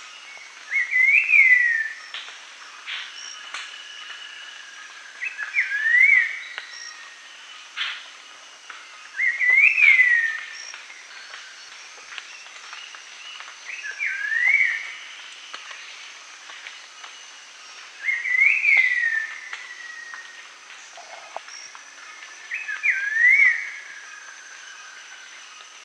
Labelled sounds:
Slate-colored Grosbeak (Saltator grossus)
- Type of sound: song